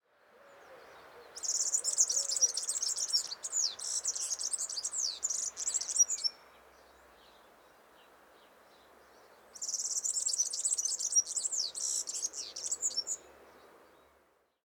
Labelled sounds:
European Serin (Serinus serinus)
- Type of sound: song
- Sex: male
- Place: Panazol, Haute-Vienne, Nouvelle-Aquitaine, France
- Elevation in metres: 300
- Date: 2020-04-06 08:20